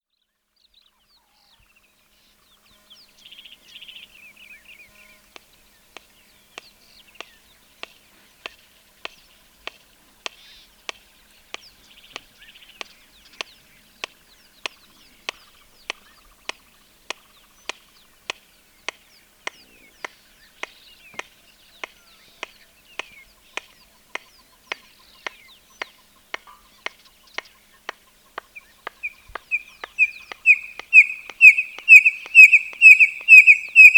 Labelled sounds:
Red-crested Korhaan (Lophotis ruficrista)
- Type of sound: song
- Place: Kruger Park, Ehlanzeni, Mpumalanga, South Africa
- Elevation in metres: 260
- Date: 2017-12-09 09:00